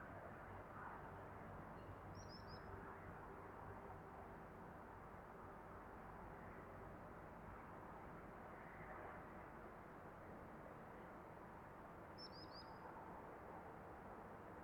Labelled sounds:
Common Sandpiper (Actitis hypoleucos)
- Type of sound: flight call
- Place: Lokeren, Oost-Vlaanderen, Vlaanderen, Belgium
- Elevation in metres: 5
- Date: 2019-09-06 05:30